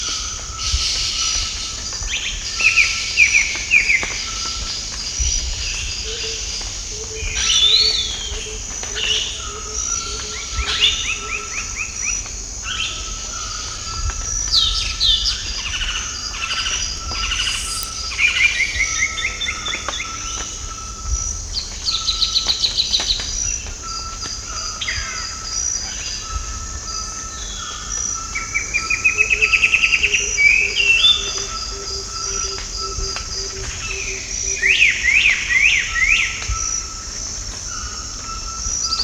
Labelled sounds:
Lawrence's Thrush (Turdus lawrencii)
- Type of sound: song
- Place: Yasuni Research Station, Ecuador
- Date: 2002-09-27 07:45
- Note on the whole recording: Perch height 25 m. Distance to mike: 35 m. long series of songs. Habitat: Evergreen lowland forest, Terra firme forest, Ridge-top. Ref: EC03A322